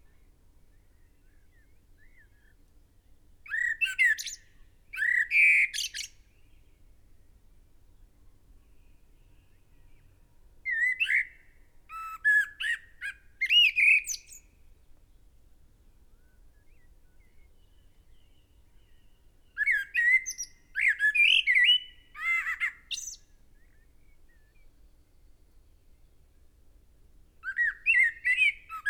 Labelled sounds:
Common Blackbird (Turdus merula)
- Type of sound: song